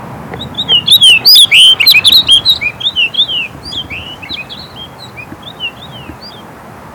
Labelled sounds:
Snow Bunting (Plectrophenax nivalis)
- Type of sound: song
- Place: Longyearbyen, Svalbard, Norway
- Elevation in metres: 0
- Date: 2022-06-10 17:00